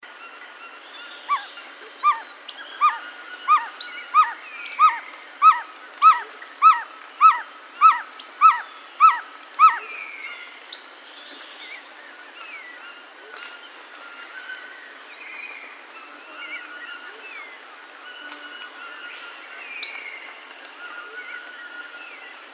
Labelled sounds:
Amazonian Trogon (Trogon ramonianus)
- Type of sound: song
- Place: Cristalino Jungle Lodge, MT, Brazil
- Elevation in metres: 250
- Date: 2009-10-19 07:30